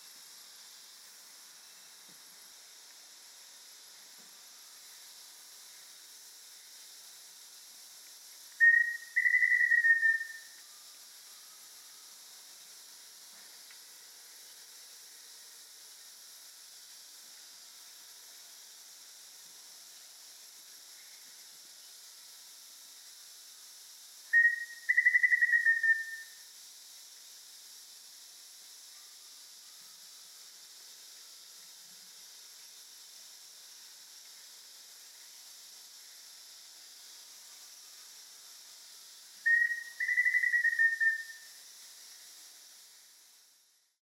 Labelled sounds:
Black-faced Antthrush (Formicarius analis)
- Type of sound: song